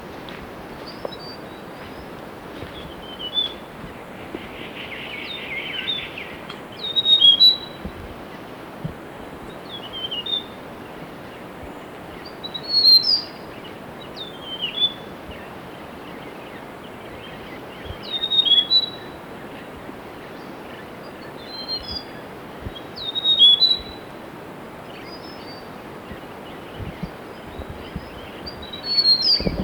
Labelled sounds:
Mountain Tailorbird (Phyllergates cucullatus)
- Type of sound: song
- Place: Lore Lindu National Park, Sulawesi, Indonesia
- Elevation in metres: 1900
- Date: 1997-08-07